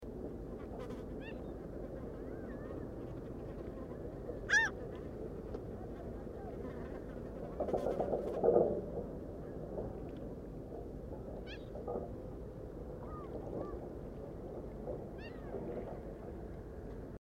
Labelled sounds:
White-eyed Gull (Ichthyaetus leucophthalmus)
- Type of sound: call
- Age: adult
- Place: Gayal, Al Bad, Tabuk Province, Saudi Arabia
- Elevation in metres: 0
- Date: 2021-05-21 07:00